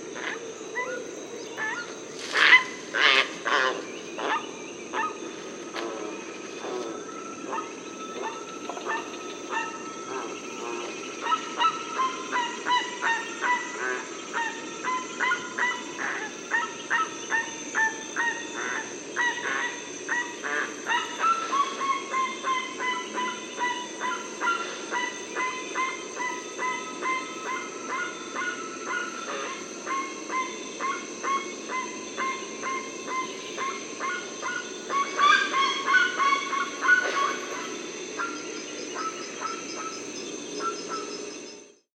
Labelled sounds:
Crested Guan (Penelope purpurascens)
- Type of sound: call
- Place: La Selva biological station, Heredia, Costa Rica
- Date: 2010-03-13 17:50
- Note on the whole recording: (Background: Great Tinamou, Bright-rumped Attila)